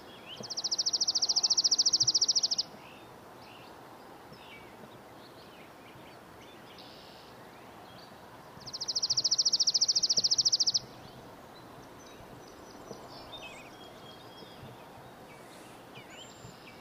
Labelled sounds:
Chipping Sparrow (Spizella passerina)
- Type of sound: song